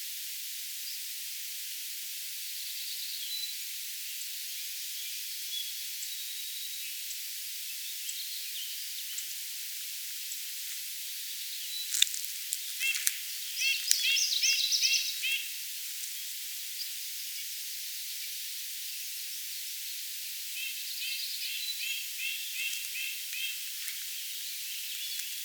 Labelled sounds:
Nashville Warbler (Leiothlypis ruficapilla)
- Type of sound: song